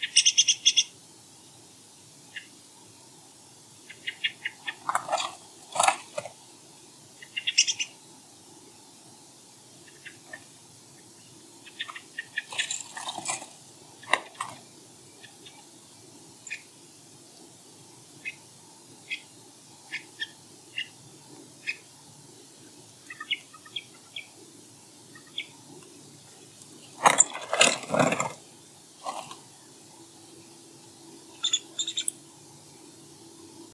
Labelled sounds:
Song Thrush (Turdus philomelos)
- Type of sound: alarm call